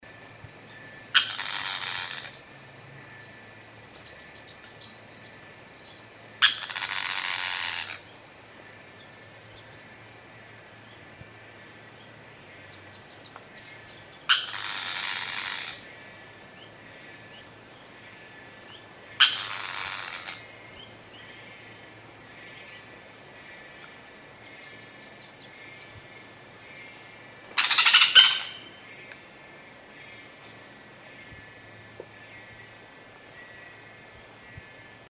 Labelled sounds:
Whitehead's Broadbill (Calyptomena whiteheadi)
- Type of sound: call
- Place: Mount Kinabalu, Sabah, Borneo, Malaysia
- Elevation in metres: 3600
- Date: 2008-07-06